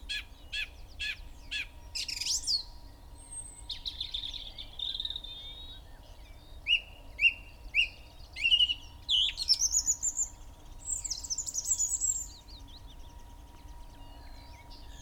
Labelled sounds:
Song Thrush (Turdus philomelos)
- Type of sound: song